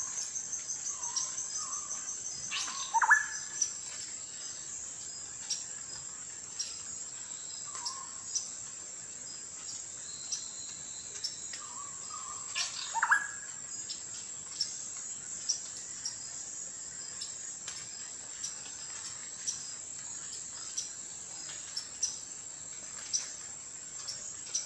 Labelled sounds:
Black-bellied Wren (Pheugopedius fasciatoventris)
- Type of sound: song